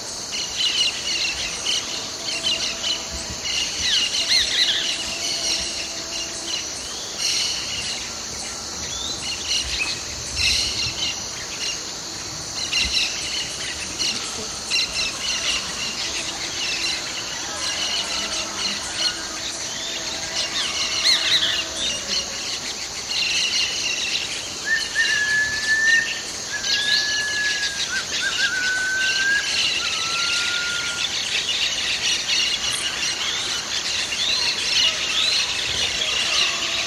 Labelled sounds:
Western Striolated Puffbird (Nystalus obamai)
- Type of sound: song